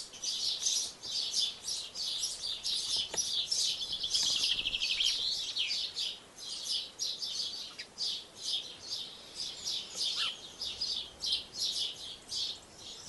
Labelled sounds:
House Sparrow (Passer domesticus)